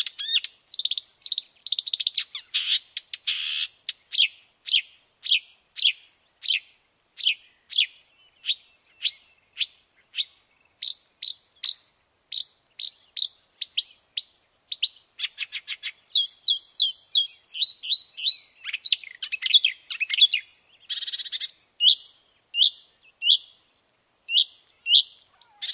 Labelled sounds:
Marsh Warbler (Acrocephalus palustris)